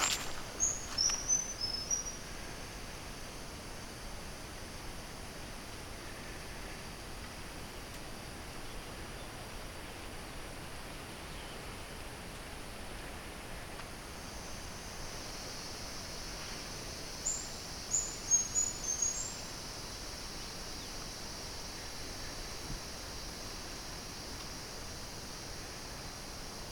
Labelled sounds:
Rufous Fantail (Rhipidura rufifrons)
- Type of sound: song
- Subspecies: commoda
- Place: San Jorge Island, Isabel Province, Solomon Islands
- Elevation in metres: 110
- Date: 2015-10-25 09:00